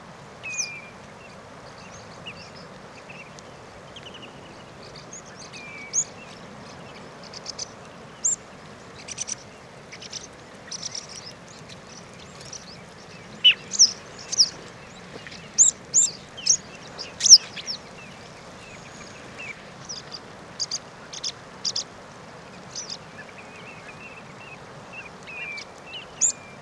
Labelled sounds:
Western Yellow Wagtail (Motacilla flava)
- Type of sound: flight call
- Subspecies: flavissima
- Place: Île-de-Sein, Finistère, Bretagne, France
- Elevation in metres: 0
- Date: 2020-09-07 08:00